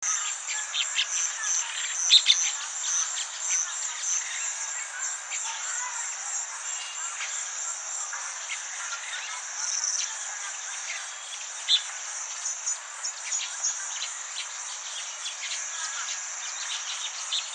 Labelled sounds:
Yellow-billed Shrike (Corvinella corvina)
- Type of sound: call
- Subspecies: corvina
- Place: Sikasso, Sikasso, Sikasso Region, Mali
- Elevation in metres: 340
- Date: 2015-10-06 18:03
- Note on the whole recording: Urban fringe, not far from a water feeder canal to some farm fields. Juvenile bird